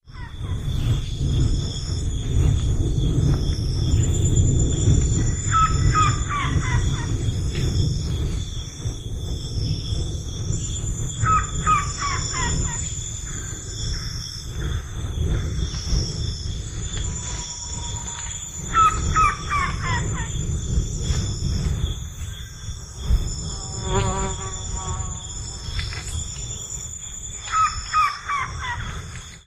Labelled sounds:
Cinnamon-rumped Trogon (Harpactes orrhophaeus)
- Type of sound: song
- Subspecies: sumatranus
- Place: Johor, Panti Forest Reserve, Ridge Trail, Malaysia
- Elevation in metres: 60
- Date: 2013-04-07 10:30